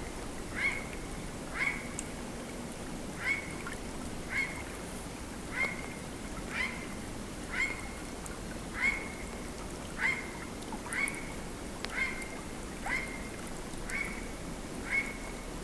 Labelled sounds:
Eurasian Jay (Garrulus glandarius)
- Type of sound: song